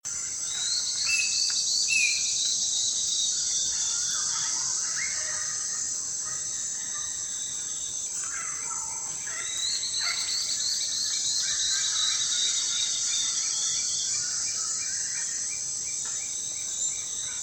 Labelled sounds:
Spotted Antbird (Hylophylax naevioides)
- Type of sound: song
- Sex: male
- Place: Pipeline Road, Soberania National Park, Panama
- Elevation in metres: 70
- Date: 2020-07-07 07:40